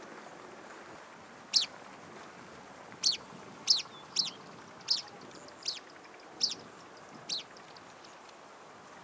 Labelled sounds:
Richard's Pipit (Anthus richardi)
- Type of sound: call
- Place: Taung Tha Man Lake, Mandalay, Myanmar
- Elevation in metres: 70
- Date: 2020-03-11 10:57